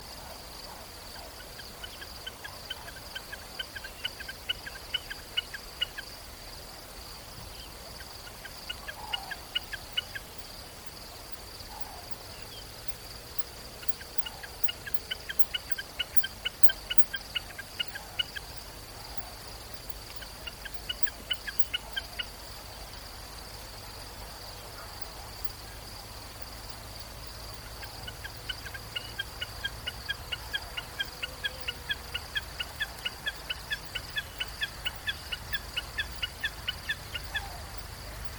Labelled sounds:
Common Snipe (Gallinago gallinago)
- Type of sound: song
- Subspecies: gallinago
- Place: Kuligow, Mazowieckie region, Poland
- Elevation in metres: 70
- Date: 2011-05-28
- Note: song of one or two birds given from the ground